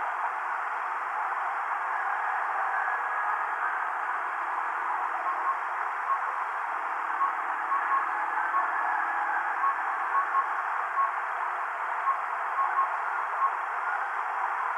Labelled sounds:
Collared Owlet (Taenioptynx brodiei)
- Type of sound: song